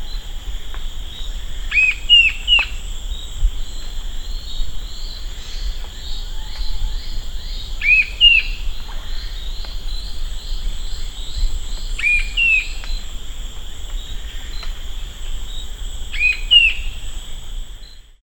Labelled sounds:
Peruvian Warbling Antbird (Hypocnemis peruviana)
- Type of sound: call